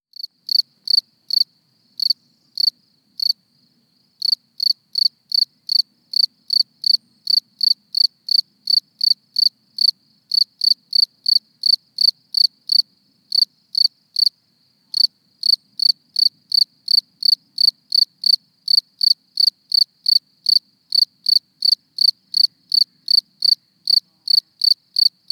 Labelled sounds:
Field Cricket (Gryllus campestris)
- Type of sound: calling song
- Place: Tonnac, Tarn, Occitanie, France
- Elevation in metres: 500
- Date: 2023-05-26 19:50
- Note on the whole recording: High-pass filtered. d100 + so.2 stereo em258